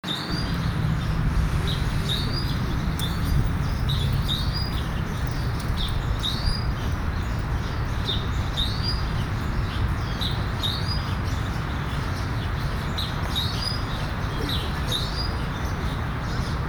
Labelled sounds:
Black Bulbul (Hypsipetes leucocephalus)
- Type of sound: song
- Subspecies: nigerrimus
- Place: Taiwan (near Taipei), Taipei City, Taiwan
- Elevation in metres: 20
- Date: 2020-11-09 10:57